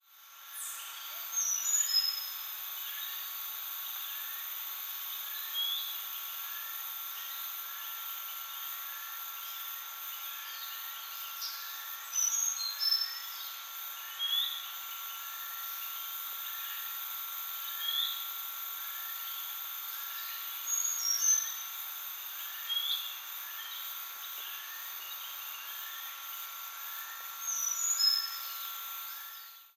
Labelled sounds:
Rufous-chested Flycatcher (Ficedula dumetoria)
- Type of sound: song
- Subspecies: muelleri
- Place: Jenut Muda, Taman Negara Pahang, Malaysia
- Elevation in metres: 80
- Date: 2023-08-28 07:30